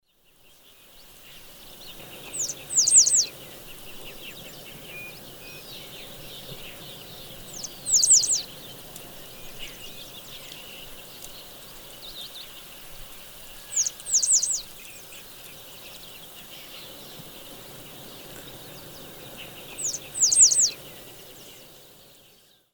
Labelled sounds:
Band-tailed Sierra Finch (Porphyrospiza alaudina)
- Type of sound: song
- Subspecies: humboldti
- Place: Guayas: "Ecuasal", near Salinas, Santa Elena Peninsula, Ecuador
- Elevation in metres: 10